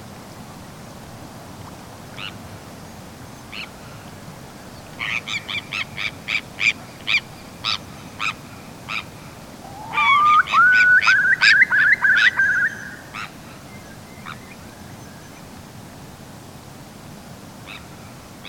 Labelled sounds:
Sandwich Tern (Thalasseus sandvicensis)
- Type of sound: nocturnal flight call